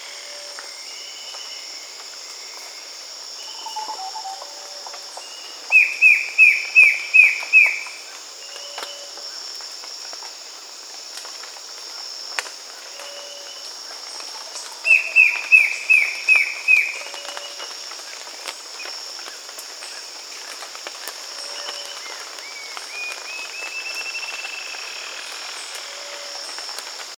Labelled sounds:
Yellow-billed Jacamar (Galbula albirostris)